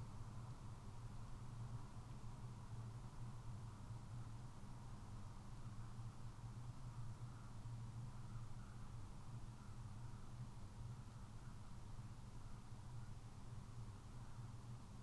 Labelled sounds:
Tawny Owl (Strix aluco)
- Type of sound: call